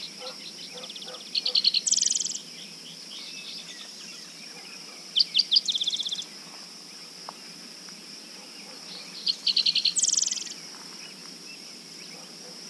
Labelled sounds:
Spotted Towhee (Pipilo maculatus)
- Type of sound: song